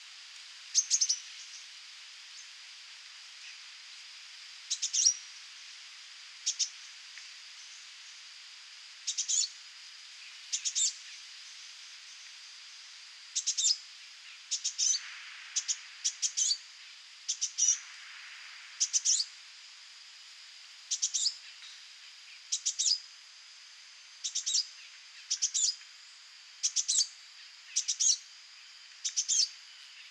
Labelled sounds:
Crimson Sunbird (Aethopyga siparaja)
- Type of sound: song
- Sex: male
- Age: adult
- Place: Mandai Track 7, Singapore
- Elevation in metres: 10
- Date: 2023-08-05 10:24